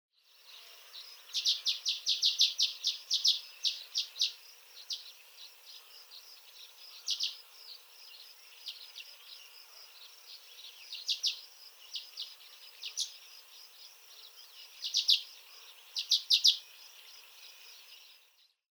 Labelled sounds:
Violet-green Swallow (Tachycineta thalassina)
- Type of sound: call
- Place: Libby Dam. Libby, Montana, United States
- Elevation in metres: 800
- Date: 2011-06-03 10:33
- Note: below dam